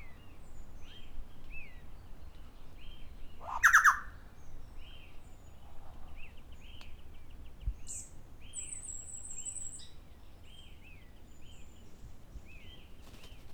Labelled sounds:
Chucao Tapaculo (Scelorchilus rubecula)